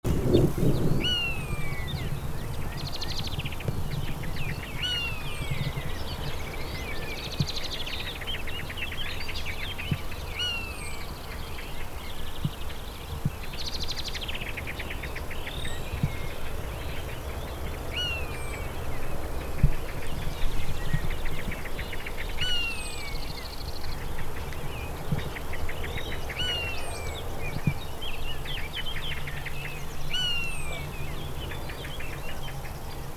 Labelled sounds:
Common Buzzard (Buteo buteo)
- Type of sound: alarm call
- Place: Savigny-lès-Beaune, Côte-d'Or, Bourgogne Franche-Comté, France
- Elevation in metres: 260
- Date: 2017-06-10 06:30